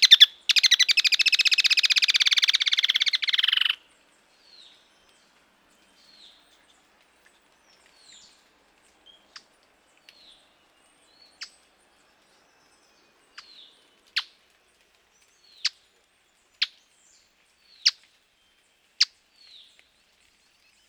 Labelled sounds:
Ash-colored Tapaculo (Myornis senilis)
- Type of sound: song